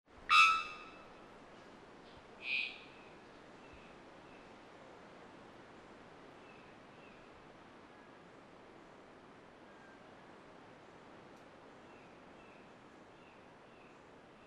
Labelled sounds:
Three-wattled Bellbird (Procnias tricarunculatus)
- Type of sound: song
- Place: Reserva Curi-Cancha, Puntarenas, Costa Rica
- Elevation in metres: 1440
- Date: 2016-07-30 09:27
- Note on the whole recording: Adult male calling from subcanopy of tall forest